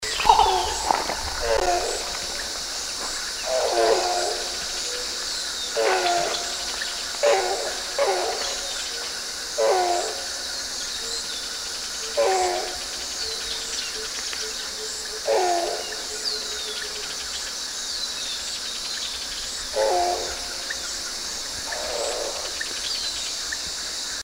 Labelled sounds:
Great Blue Turaco (Corythaeola cristata)
- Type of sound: song
- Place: Campo Ma'an Reserve, Cameroon
- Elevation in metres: 100
- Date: 2012-03-26
- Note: Two birds we'd heard but had stopped calling but responded to playback, as they called they would raise their tails and dip or bow